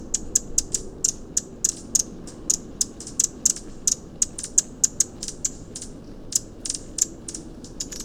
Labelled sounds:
Buff-bellied Hummingbird (Amazilia yucatanensis)
- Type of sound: call
- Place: Chemuyil predio el venado Tulum, Quintana Roo, Mexico
- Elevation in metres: 10
- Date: 2018-12-07 07:30